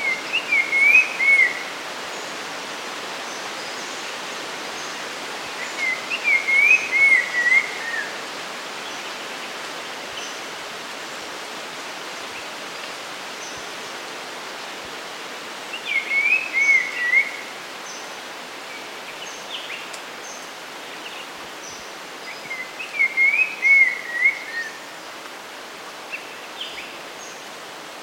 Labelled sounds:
Red-faced Liocichla (Liocichla phoenicea)
- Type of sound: song